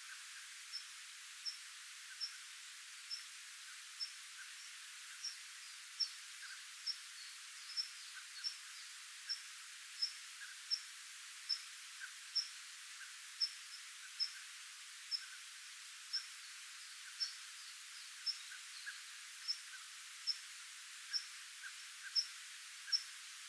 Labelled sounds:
Black Redstart (Phoenicurus ochruros)
- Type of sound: alarm call